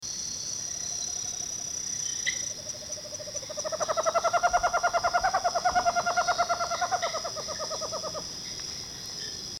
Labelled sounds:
Tropical Screech Owl (Megascops choliba)
- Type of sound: song
- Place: Serra de Baturité, Ceará, Brazil
- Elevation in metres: 690
- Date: 2007-01-30 21:45